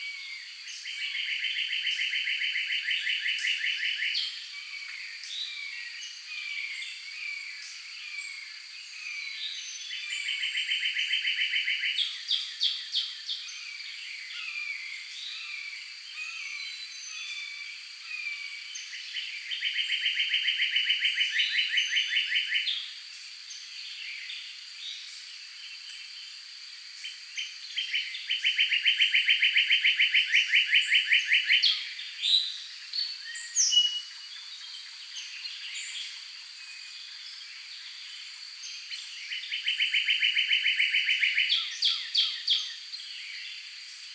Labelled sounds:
Northern Cardinal (Cardinalis cardinalis)
- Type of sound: call
- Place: Hendrix Habitat - Fairview, Williamson County, Tennessee, United States
- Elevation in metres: 260
- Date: 2020-06-20 05:30
- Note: What is bird at 1, 10, 19, 28, and 39 seconds? Recorded unattended with AudioMoth